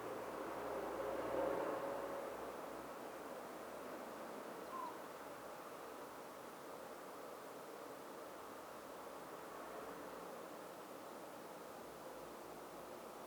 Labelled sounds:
Eurasian Bittern (Botaurus stellaris)
- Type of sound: nocturnal flight call
- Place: Uppenberg, Münster, Nordrhein-Westfalen, Germany
- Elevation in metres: 60
- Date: 2020-10-17 04:18